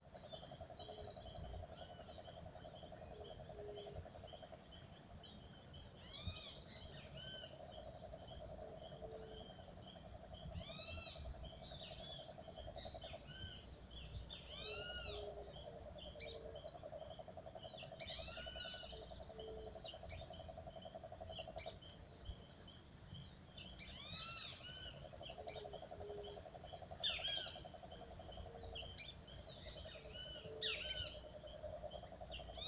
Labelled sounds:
Great Kiskadee (Pitangus sulphuratus)
- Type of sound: song
- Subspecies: argentinus
- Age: adult
- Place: Colón, Departamento Colón, Entre Ríos, Argentina
- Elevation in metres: 10
- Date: 2018-10-10 16:30
- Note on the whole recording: Rhinella schneideri ( Sapo cururu) se escucha muy fuerte de fondo, desde octubre a enero se da la reproducción de estos amfibios